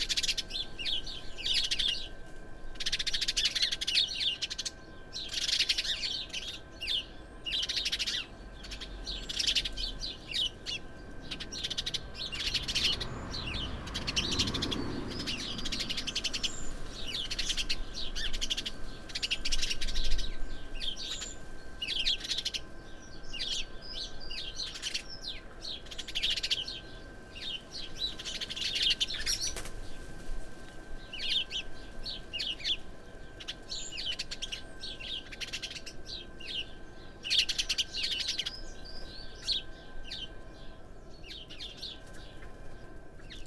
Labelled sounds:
House Sparrow (Passer domesticus)
- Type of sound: call